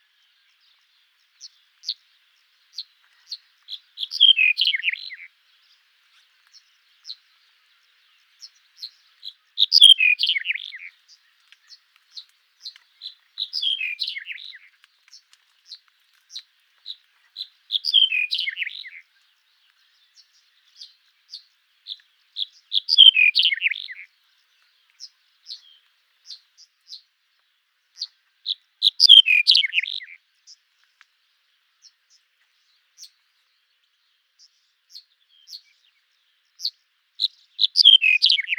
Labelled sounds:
Black-headed Bunting (Emberiza melanocephala)